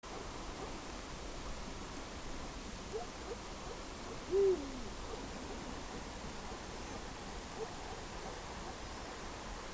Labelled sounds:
Eurasian Eagle-Owl (Bubo bubo)
- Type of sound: song
- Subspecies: ruthenus
- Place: Alatyrsky District, Chuvash Republic, Russian Federation
- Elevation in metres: 120
- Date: 2014-03-20 23:30